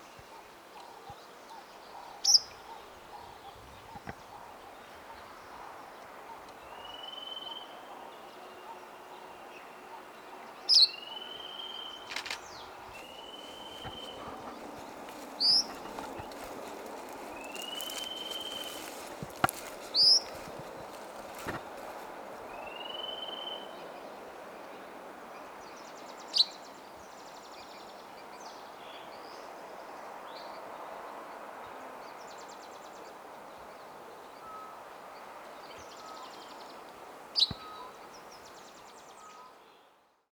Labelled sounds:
Cape Wagtail (Motacilla capensis)
- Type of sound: call